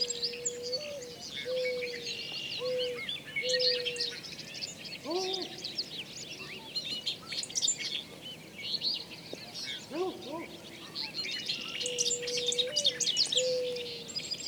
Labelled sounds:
Bobolink (Dolichonyx oryzivorus)
- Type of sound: song